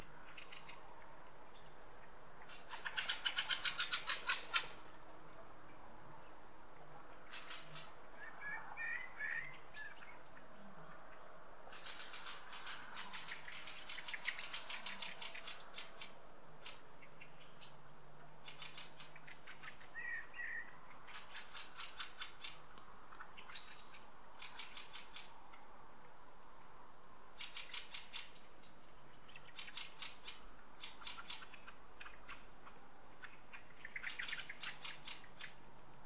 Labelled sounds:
Fieldfare (Turdus pilaris)
- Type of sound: call
- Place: Miszkowice (near Bukówka), Kamienna Góra County, Lower Silesian Voivodeship, Poland
- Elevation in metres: 550
- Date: 2020-10-09 18:35
- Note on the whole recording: place for night, flock, automatic record SM4, bank of reservoir with dense willows